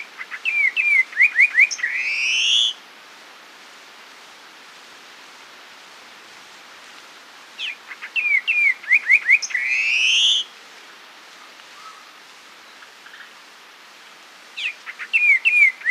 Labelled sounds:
Blue-grey Saltator (Saltator coerulescens)
- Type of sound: song